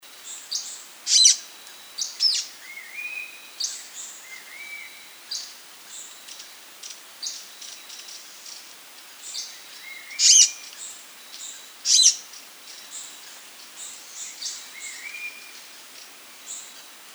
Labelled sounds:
Rufous-tailed Antbird (Drymophila genei)
- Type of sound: call
- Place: Itatiaia National Park. Rio Maromba trail, Brazil
- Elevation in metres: 1330
- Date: 2001-06-28 10:20
- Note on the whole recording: Montane forest. One ST3 call at 0:02.2